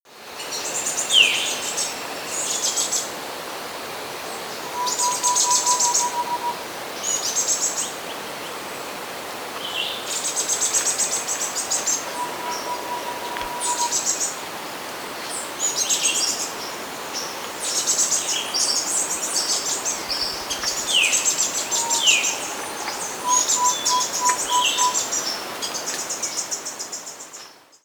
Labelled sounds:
Guira Tanager (Hemithraupis guira)
- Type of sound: song
- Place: Vereda Bello Horizonte, Camino hacia la Finca Matecaña, Tamara, Casanare, Colombia
- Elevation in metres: 550
- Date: 2015-03-20 08:50